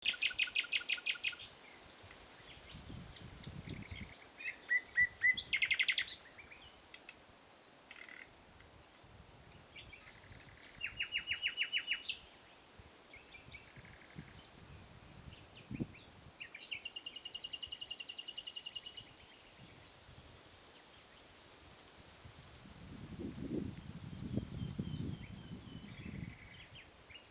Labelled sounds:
Common Nightingale (Luscinia megarhynchos)
- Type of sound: song
- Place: Samlar Tabiat Park İstanbul, Turkey
- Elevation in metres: 120
- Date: 2023-06-02 15:00